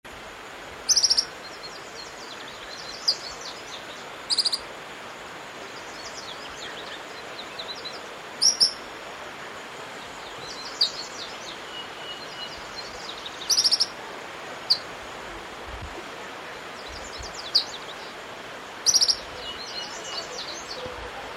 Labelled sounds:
Common Tody-Flycatcher (Todirostrum cinereum)
- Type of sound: call?
- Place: RNA Arrierito Antioqueño, Anorí, Antioquia, Colombia
- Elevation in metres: 1600
- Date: 2007-06-07